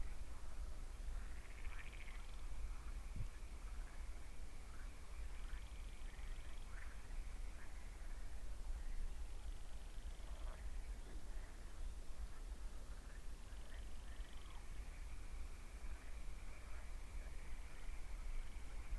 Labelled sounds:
Baillon's Crake (Zapornia pusilla)